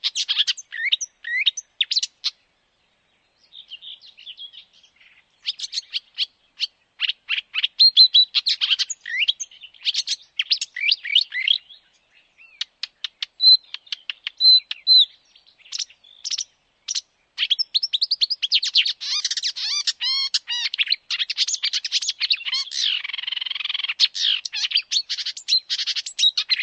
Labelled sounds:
Marsh Warbler (Acrocephalus palustris)